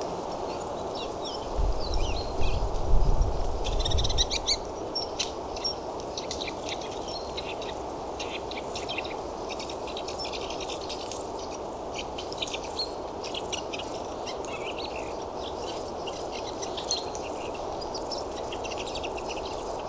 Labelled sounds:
Red-backed Shrike (Lanius collurio)
- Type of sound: subsong